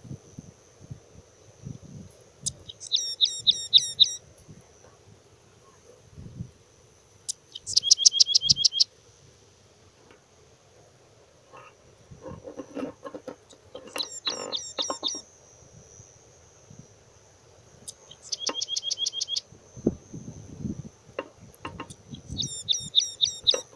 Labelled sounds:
Grass Wren (Cistothorus platensis)
- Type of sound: song